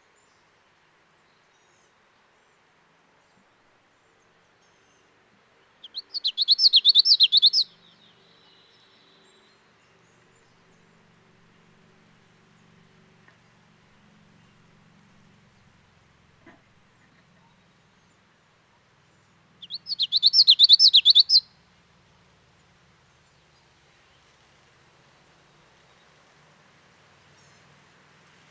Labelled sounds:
Common Yellowthroat (Geothlypis trichas)
- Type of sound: song